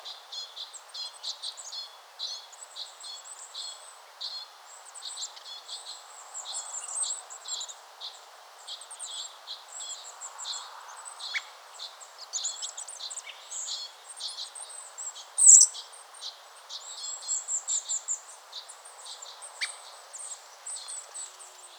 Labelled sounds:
Common Redpoll (Acanthis flammea)
- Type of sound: alarm call, call, flight call, various calls
- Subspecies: rostrata
- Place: Eastern Region, Iceland
- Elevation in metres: 130
- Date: 2018-08-05 06:00